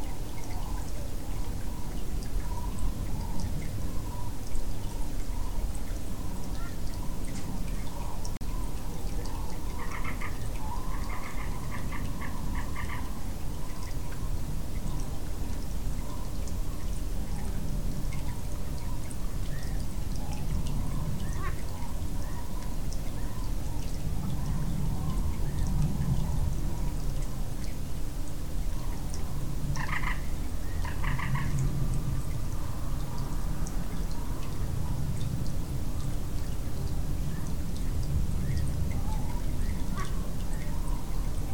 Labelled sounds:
Common Crane (Grus grus)